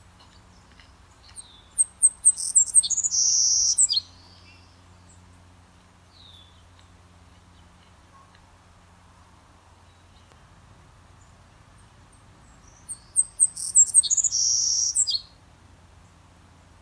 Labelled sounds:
Savannah Sparrow (Passerculus sandwichensis)
- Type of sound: song
- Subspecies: brooksi
- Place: Fort Worden State Park (near Port Townsend), Jefferson County, Washington, United States
- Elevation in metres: 10
- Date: 2019-04-24 14:00